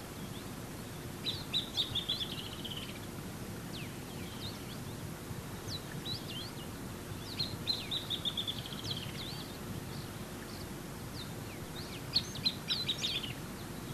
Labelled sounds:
Creamy-crested Spinetail (Cranioleuca albicapilla)